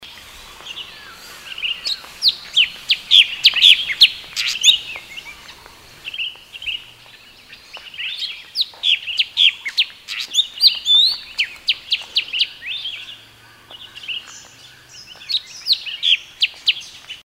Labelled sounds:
Golden-fronted Leafbird (Chloropsis aurifrons)
- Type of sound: song
- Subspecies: incompta
- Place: Kaeng Krachan National Park Head Quarters, Phetchaburi, Thailand
- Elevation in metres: 100
- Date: 2012-01-26
- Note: Singing from a tree above us in the parking lot